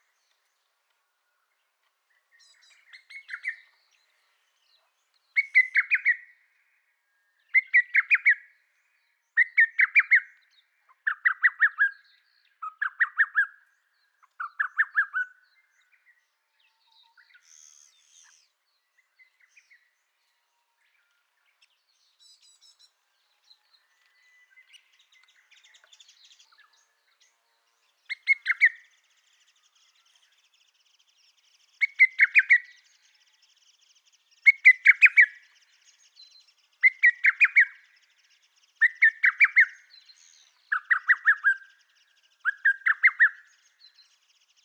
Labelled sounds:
Lesser Cuckoo (Cuculus poliocephalus)
- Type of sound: song